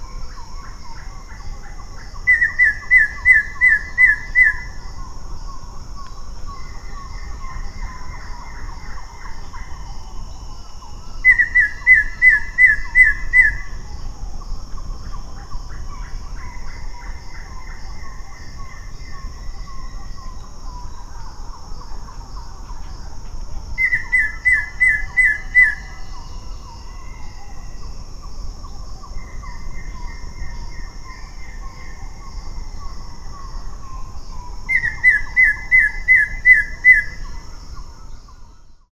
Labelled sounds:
Goeldi's Antbird (Percnostola goeldii)
- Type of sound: song